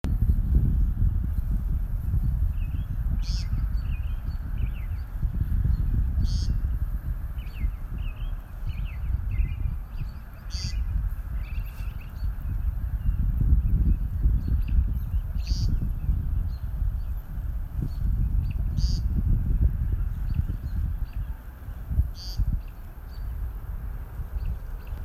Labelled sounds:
American Woodcock (Scolopax minor)
- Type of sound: call
- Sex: male
- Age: adult
- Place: Grand Island, Erie County, New York, United States
- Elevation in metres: 170
- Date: 2021-04-17 20:15
- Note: The bird was calling from the roadside in a brushy field - am mix of goldenrod (Solidago), asters (Symphyotrichum), dogwood (Swida). This area is rapidly being developed, and I suspect it will no longer be suitable for these and other grassland/shrubland birds in the coming years